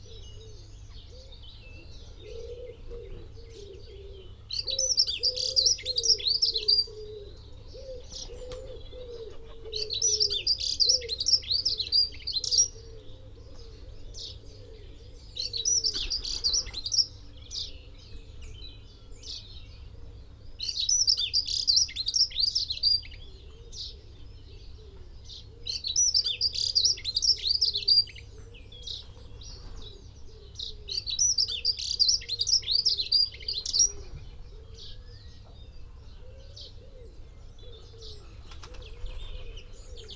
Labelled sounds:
Dunnock (Prunella modularis)
- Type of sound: song
- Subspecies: occidentalis
- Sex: male
- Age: adult
- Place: Ryedale District (near Helperthorpe), North Yorkshire, England, United Kingdom
- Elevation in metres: 80
- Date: 2024-03-30 06:52